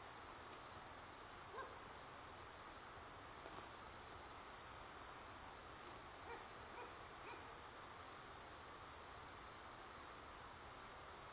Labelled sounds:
Blakiston's Fish Owl (Bubo blakistoni)
- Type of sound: duet